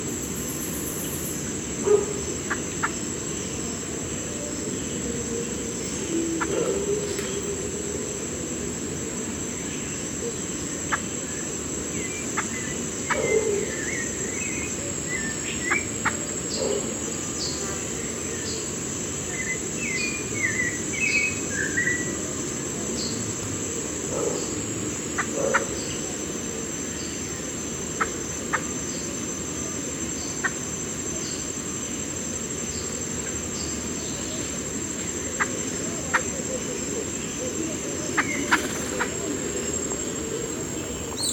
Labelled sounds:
Varzea Thrush (Turdus sanchezorum)
- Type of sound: call
- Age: adult
- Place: Waqanki Lodge, Peru
- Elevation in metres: 1000
- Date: 2022-11-12 18:00